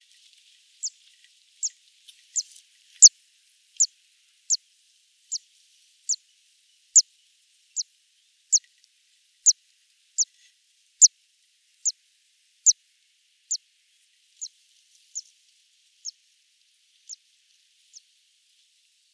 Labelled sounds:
Zitting Cisticola (Cisticola juncidis)
- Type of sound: song
- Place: Castiglione della Pescaia, Provincia di Grosseto, Toscana, Italy
- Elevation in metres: 0
- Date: 2015-03-03 16:30